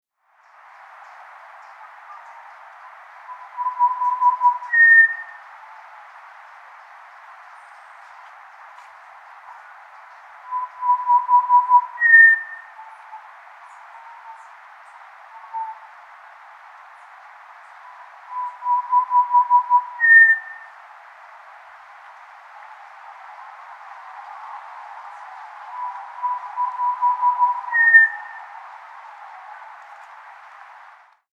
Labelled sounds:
Niceforo's Wren (Thryophilus nicefori)
- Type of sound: song
- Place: Soata, Boyaca, Colombia
- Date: 2010-01-07 16:00